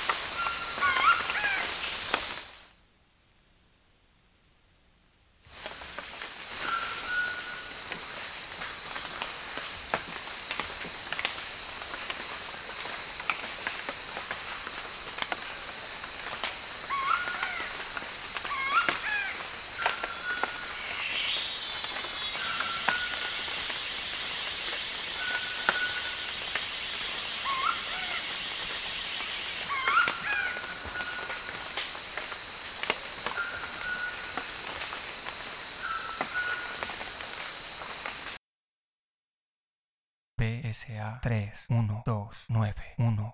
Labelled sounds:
Scaly-breasted Woodpecker (Celeus grammicus)
- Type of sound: song